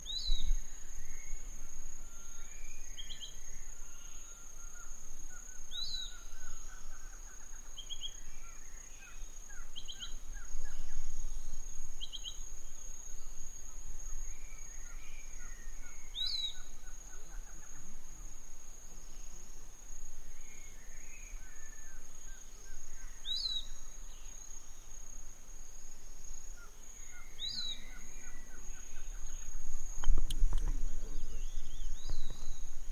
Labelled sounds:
Northern Slaty Antshrike (Thamnophilus punctatus)
- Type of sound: song
- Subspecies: punctatus
- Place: Surama, Guyana
- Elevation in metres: 100
- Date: 2010-03-17 16:17